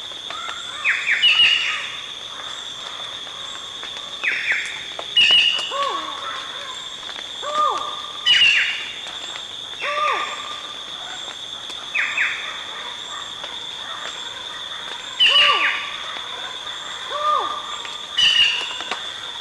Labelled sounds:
Collared Forest Falcon (Micrastur semitorquatus)
- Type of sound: call